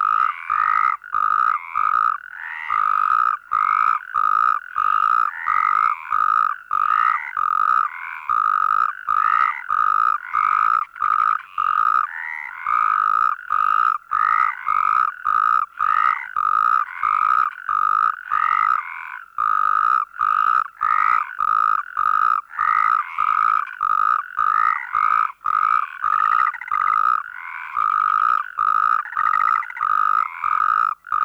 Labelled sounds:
Natterjack Toad (Epidalea calamita)
- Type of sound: advertisement call